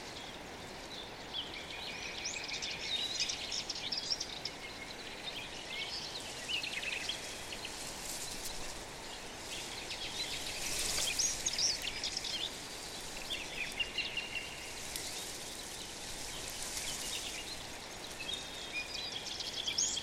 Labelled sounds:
Eastern Subalpine Warbler (Curruca cantillans)
- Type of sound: song